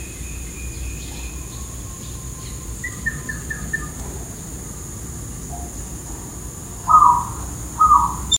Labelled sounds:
Bold-striped Tit-Babbler (Mixornis bornensis)
- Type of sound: call
- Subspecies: bornensis
- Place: Stapok area of Batu Kawa, Bahagian Kuching, Sarawak, Malaysia
- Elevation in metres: 20
- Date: 2018-11-18 07:09
- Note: Bird was most likely calling from usual dense secondary growth. The bird at the beginning was the same common myna from XC442856. Near the end of this recording there was a pair of zebra doves which were calling from near where I was standing